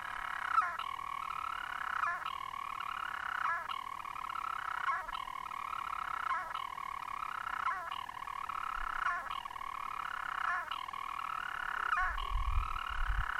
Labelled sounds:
European Storm Petrel (Hydrobates pelagicus)
- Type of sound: song